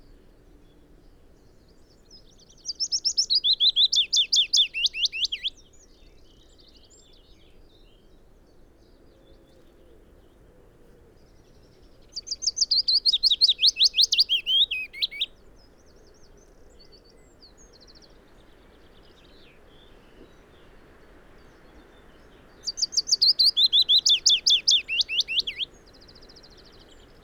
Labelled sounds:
Willow Warbler (Phylloscopus trochilus)
- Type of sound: song
- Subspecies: trochilus
- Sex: male
- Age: adult
- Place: Ryedale District (near West Lutton), North Yorkshire, England, United Kingdom
- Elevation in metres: 90
- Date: 2022-05-12 07:31
- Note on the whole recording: Willow warbler song ... not edited ... background noise